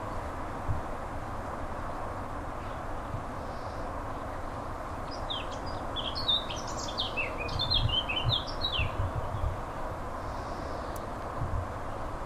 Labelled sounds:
Eurasian Blackcap (Sylvia atricapilla)
- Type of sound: song